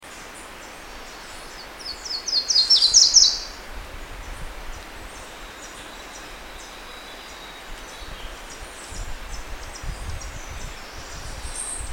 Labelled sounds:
Slate-throated Whitestart (Myioborus miniatus)
- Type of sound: song
- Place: Mexico, Chiapas El Triunfo
- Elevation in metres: 1900
- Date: 2012-02-28